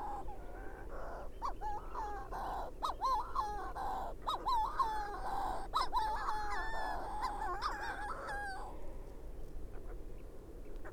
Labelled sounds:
Manx Shearwater (Puffinus puffinus)